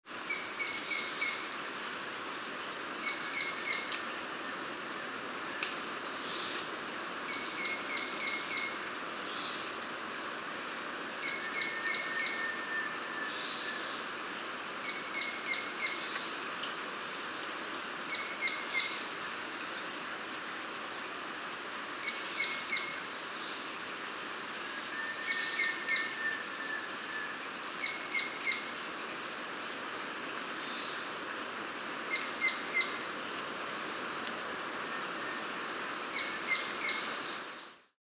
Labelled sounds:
Western Woodhaunter (Automolus virgatus)
- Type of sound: song
- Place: Ibe Igar trail, Nusagandi, Panama
- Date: 2015-02-22 10:00